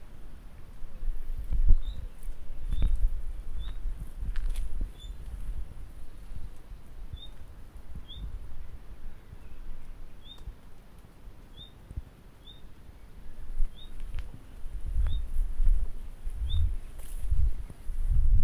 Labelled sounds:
Common Nightingale (Luscinia megarhynchos)
- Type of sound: alarm call
- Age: adult
- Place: Rebigue, Haute-Garonne, Occitanie, France
- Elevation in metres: 280
- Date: 2020-04-19 10:00